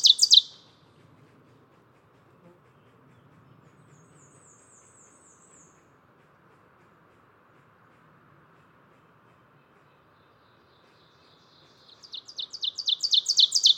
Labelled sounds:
Ovenbird (Seiurus aurocapilla)
- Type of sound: song